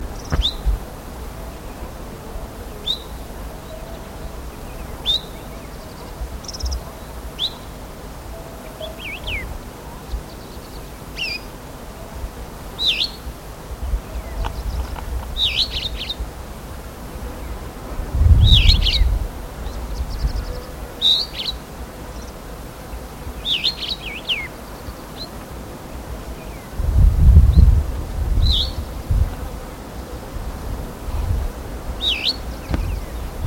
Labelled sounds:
Streaked Rosefinch (Carpodacus rubicilloides)
- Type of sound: call
- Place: 1 hour from Lhasa, China
- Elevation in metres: 1
- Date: 2005-06-24
- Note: Previously published on AVoCet as AV4927. Certainty: slightly less than 100%. ID determined by: seen; narration indicated C. rubicilla but earlier C. rubicilloides, and matches P. Holt recording of rubicilloides. GPS: rough estimate from Google Earth. Habitat: on a very scrubby steep slope